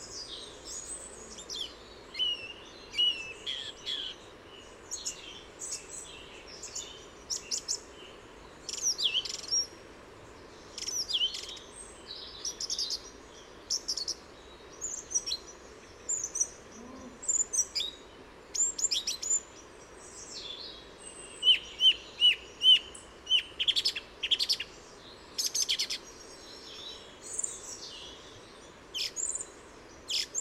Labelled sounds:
Song Thrush (Turdus philomelos)
- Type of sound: Song at dusk